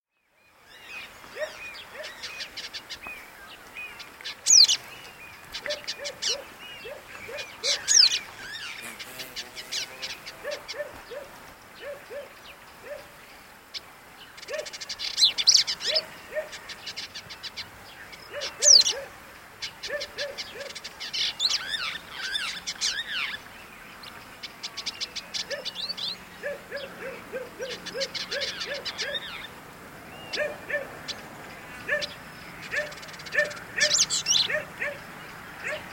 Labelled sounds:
Village Indigobird (Vidua chalybeata)
- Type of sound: song
- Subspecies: okavangoensis
- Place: Ngamiland South District, North West, Botswana
- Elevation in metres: 950
- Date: 2014-02-11 14:08